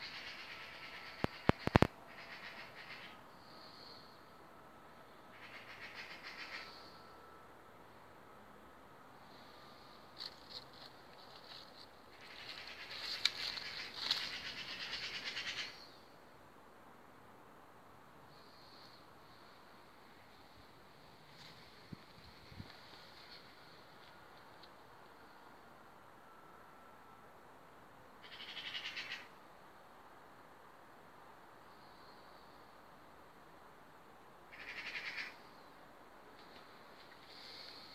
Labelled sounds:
Eurasian Magpie (Pica pica)
- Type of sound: song